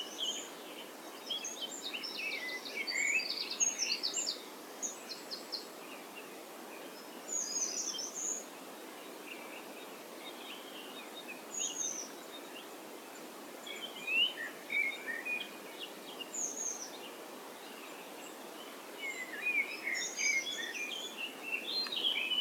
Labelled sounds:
Eurasian Blue Tit (Cyanistes caeruleus)